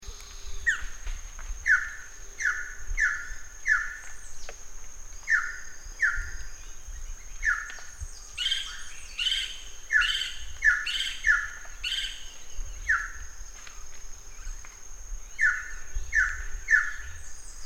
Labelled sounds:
Scarlet-rumped Cacique (Cacicus microrhynchus)
- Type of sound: call
- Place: Reserva Mangaloma, Pichincha, Ecuador
- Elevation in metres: 710
- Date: 2012-07-09 09:12
- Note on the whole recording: In treetops of tall, humid forest